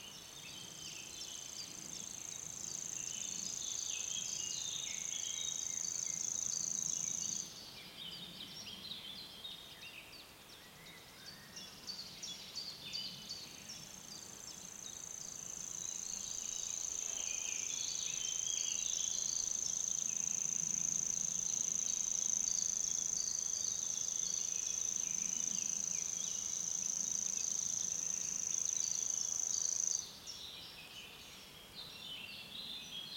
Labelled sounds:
Common Grasshopper Warbler (Locustella naevia)
- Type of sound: song